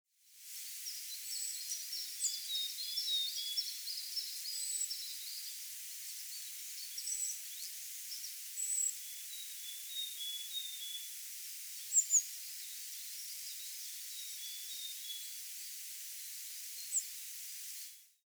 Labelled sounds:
Eurasian Treecreeper (Certhia familiaris)
- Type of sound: call
- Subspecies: daurica
- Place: Ridder, Ivanovskiy Mountains, Kazakhstan
- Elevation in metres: 1300
- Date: 2013-06-29 09:00